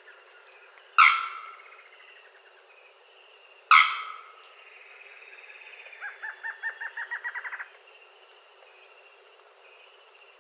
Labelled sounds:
Bearded Bellbird (Procnias averano)
- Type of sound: song